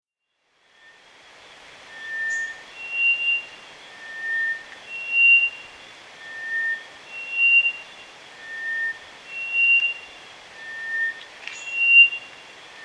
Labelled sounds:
Chestnut-breasted Wren (Cyphorhinus thoracicus)
- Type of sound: song
- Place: Santuario Otun-Quimbaya, Pereira, Tolima, Colombia
- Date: 2011-02-11 09:00